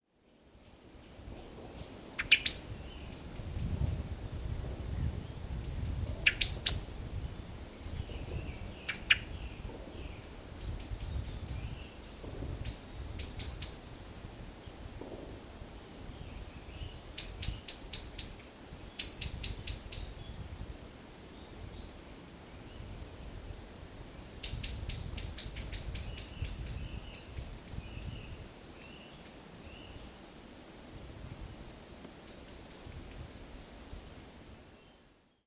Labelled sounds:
Common Blackbird (Turdus merula)
- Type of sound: alarm call
- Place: Jovençan, Aosta Valley, Aosta, Italy
- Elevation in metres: 1600
- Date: 2020-06-10 21:00